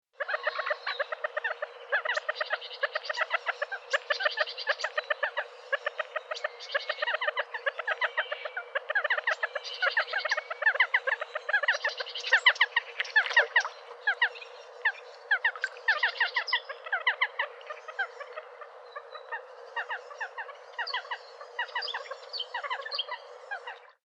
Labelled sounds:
Little Grebe (Tachybaptus ruficollis)
- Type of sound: call
- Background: (Achtergrond: Koolmees)
- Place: Achterhaven Zeebrugge, West-Vlaanderen, Belgium
- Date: 2007-05-25 10:15
- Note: Interaction calls of two birds